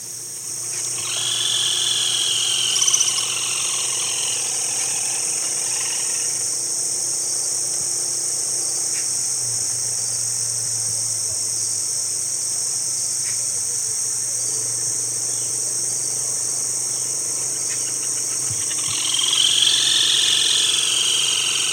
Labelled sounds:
Rufous-sided Crake (Laterallus melanophaius)